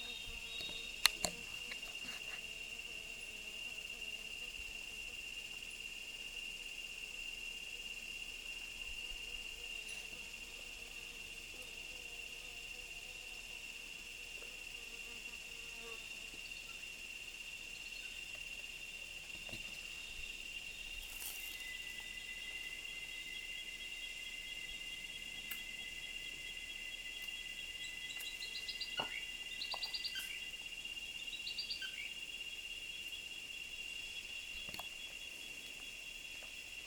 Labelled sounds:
Blue-crowned Manakin (Lepidothrix coronata)
- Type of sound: song